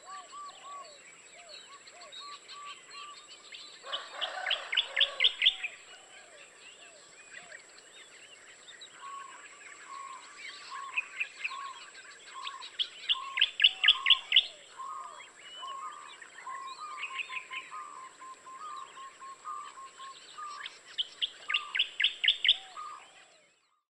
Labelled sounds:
Striated Grassbird (Megalurus palustris)
- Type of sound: song